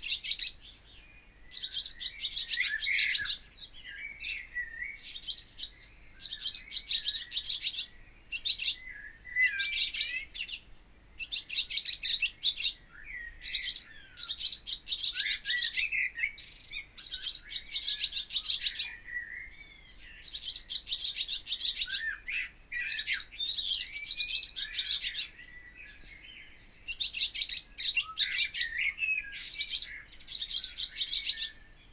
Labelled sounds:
Barn Swallow (Hirundo rustica)
- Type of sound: song